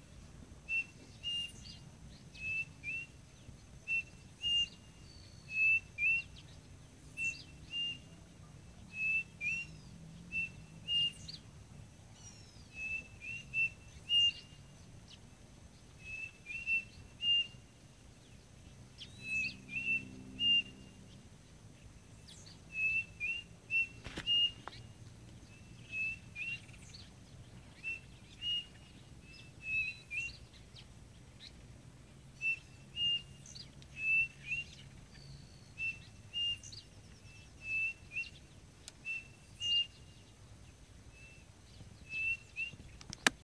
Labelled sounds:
White-bellied Nothura (Nothura boraquira)
- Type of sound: song